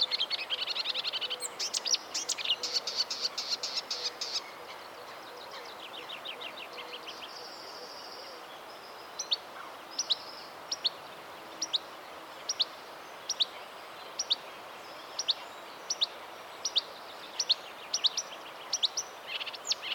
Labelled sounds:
Marsh Warbler (Acrocephalus palustris)
- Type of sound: song